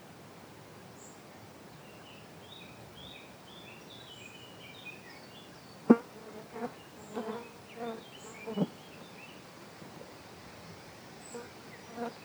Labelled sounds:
Spotted Flycatcher (Muscicapa striata)
- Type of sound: call